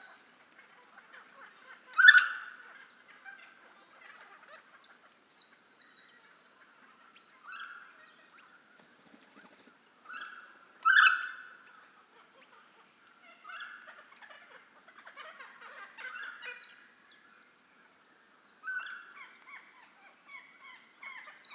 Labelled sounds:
Noisy Friarbird (Philemon corniculatus)
- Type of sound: call